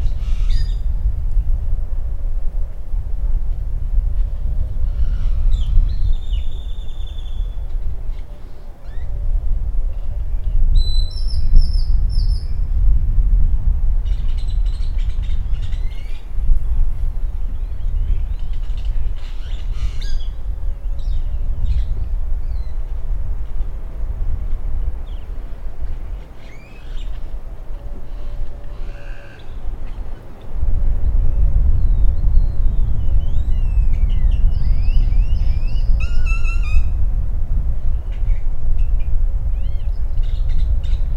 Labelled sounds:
Great-tailed Grackle (Quiscalus mexicanus)